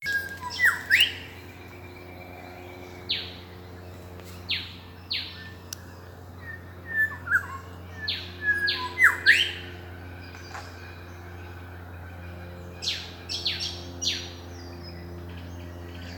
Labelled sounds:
Grey Shrikethrush (Colluricincla harmonica)
- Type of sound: song
- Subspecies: harmonica
- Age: adult
- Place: Aspley, Brisbane City, Queensland, Australia
- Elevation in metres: 30
- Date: 2020-06-07 08:07